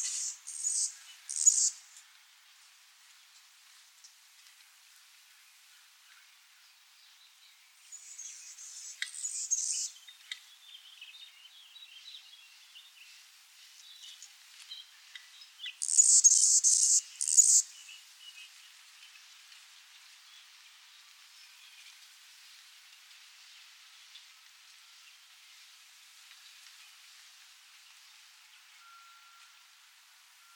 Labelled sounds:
Anna's Hummingbird (Calypte anna)
- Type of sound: song